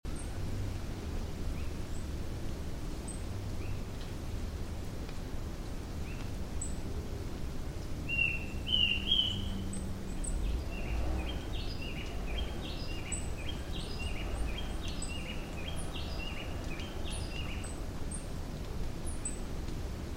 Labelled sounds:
Cundinamarca Antpitta (Grallaria kaestneri)
- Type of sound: song
- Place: Cundinamarca, Guayabetal, Camino San Juanito Monterredondo, Colombia
- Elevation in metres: 2200
- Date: 2016-04-18 14:00
- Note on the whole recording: Two birds counter-singing, including same bird as in XC316764